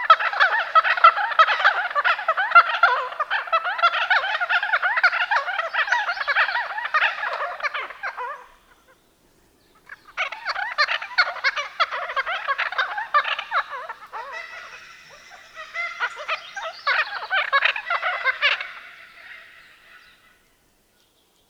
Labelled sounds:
Maroon-fronted Parrot (Rhynchopsitta terrisi)
- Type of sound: call